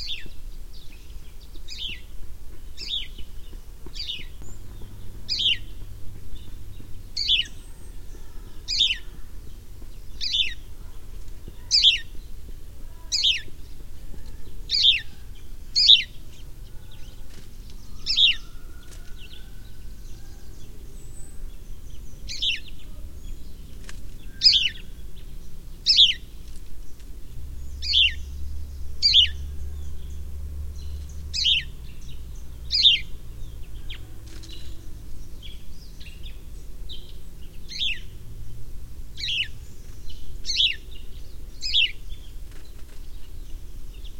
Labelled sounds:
Hutton's Vireo (Vireo huttoni)
- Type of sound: call